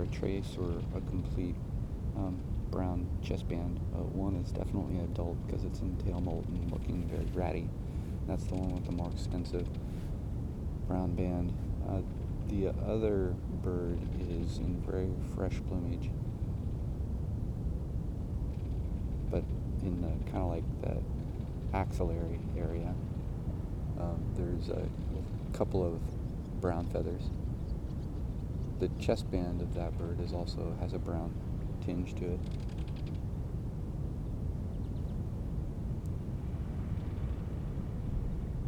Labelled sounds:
Belted Kingfisher (Megaceryle alcyon)